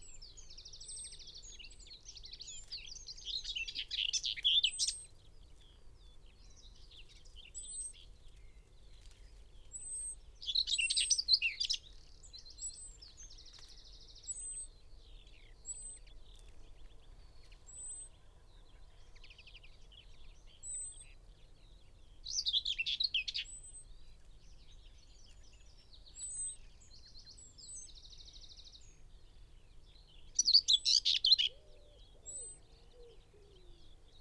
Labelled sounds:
Common Whitethroat (Curruca communis)
- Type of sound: song